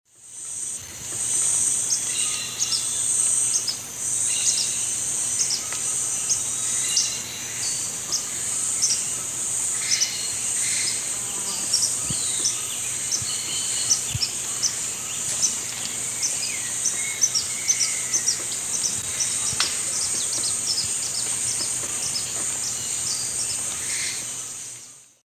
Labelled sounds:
Black-tailed Myiobius (Myiobius atricaudus)
- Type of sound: begging call, calls
- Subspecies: adjacens
- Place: Loreto: right (w) bank Río Morona, ca. 54 km NNW of mouth of river, Peru
- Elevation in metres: 140
- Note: Moore et al. 2013: Bird Sounds of Ecuador DVD 2 adults and a juvenile